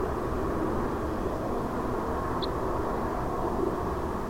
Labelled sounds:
Ortolan Bunting (Emberiza hortulana)
- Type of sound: nocturnal flight call
- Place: Biggleswade, Central Bedfordshire, England, United Kingdom
- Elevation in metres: 30
- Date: 2022-08-26 23:21